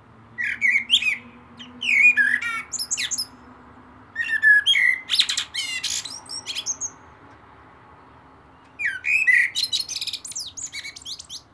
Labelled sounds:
Common Blackbird (Turdus merula)
- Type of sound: song